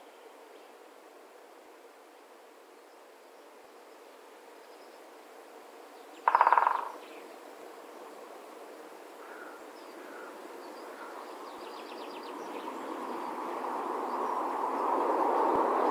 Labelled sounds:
Great Spotted Woodpecker (Dendrocopos major)